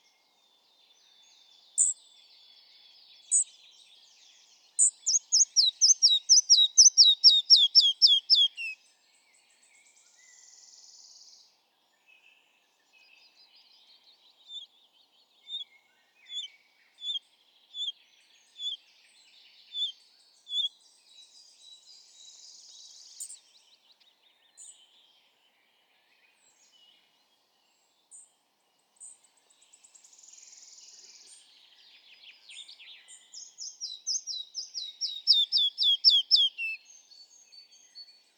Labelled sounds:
Red-breasted Flycatcher (Ficedula parva)
- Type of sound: call, song
- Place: Långsjön, Borlänge, Dalarna, Sweden
- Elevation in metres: 140
- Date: 2023-05-29 05:00
- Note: Song in dense, mixed forest. Traffic noise filtered